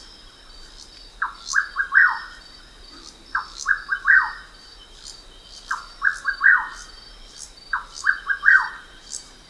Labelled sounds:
Rufous Nightjar (Antrostomus rufus)
- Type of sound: song
- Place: Samaipata (near Cuevas), Florida, Departamento de Santa Cruz, Bolivia
- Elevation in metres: 1400
- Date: 2020-12-08 04:59